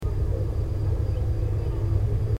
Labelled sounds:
Spotted Redshank (Tringa erythropus)
- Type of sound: nocturnal flight call
- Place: Devesa de L'Albufera, Valencia, Spain
- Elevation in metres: 0
- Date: 2021-09-05 00:00
- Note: NFC project